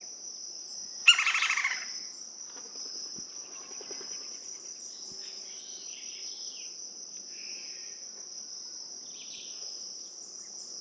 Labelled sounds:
Lineated Woodpecker (Dryocopus lineatus)
- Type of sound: call
- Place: Joinville, Santa Catarina, Brazil
- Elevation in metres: 20
- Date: 2017-11-25 06:55